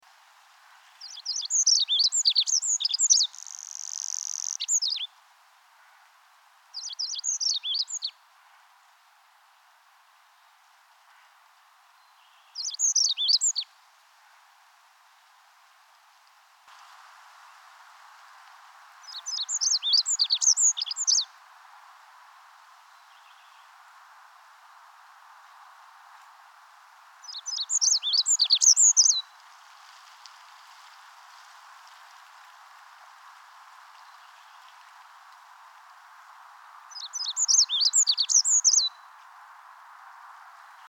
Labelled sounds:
Olive-backed Pipit (Anthus hodgsoni)
- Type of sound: song
- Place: ~10km W of town Khanty-Mansiysk, Khanty-Mansiyskiy Autonomous Okrug, Russian Federation
- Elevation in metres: 100
- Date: 2009-06-15 12:49
- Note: Bird seen, occurs sympatrically with A. trivialis here